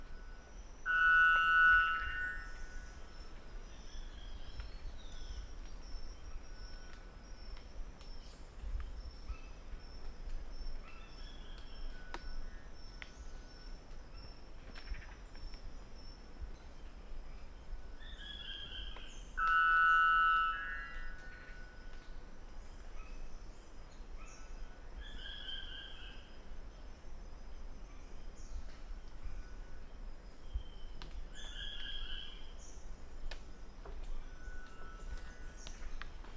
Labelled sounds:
White Bellbird (Procnias albus)
- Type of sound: song
- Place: Mount Ayanganna, Cuyuni-Mazaruni, Guyana
- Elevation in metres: 900
- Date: 2014-03-30 07:30